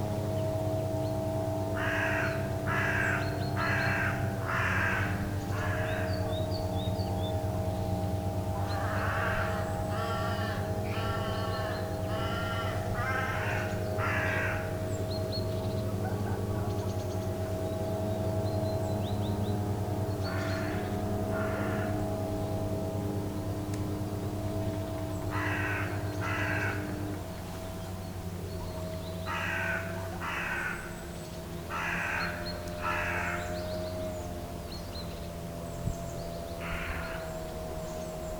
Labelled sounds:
Hooded Crow (Corvus cornix)
- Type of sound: alarm call